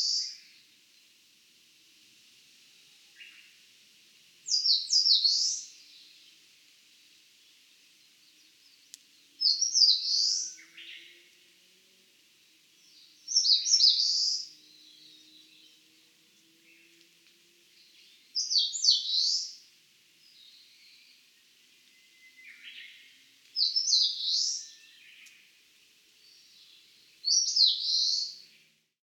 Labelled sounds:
Eastern Crowned Warbler (Phylloscopus coronatus)
- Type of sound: song